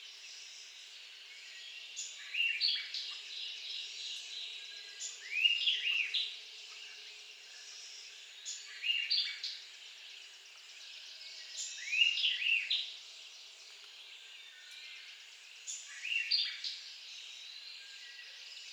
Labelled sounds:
White-eyed Vireo (Vireo griseus)
- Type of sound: dawn song